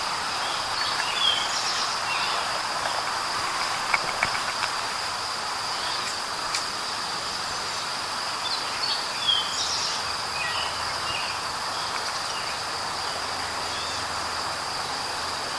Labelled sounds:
Eastern Towhee (Pipilo erythrophthalmus)
- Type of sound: song
- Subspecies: erythrophthalmus
- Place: Rockefeller State Park Preserve, Sleepy Hollow, New York, United States
- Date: 2014-05-26 18:30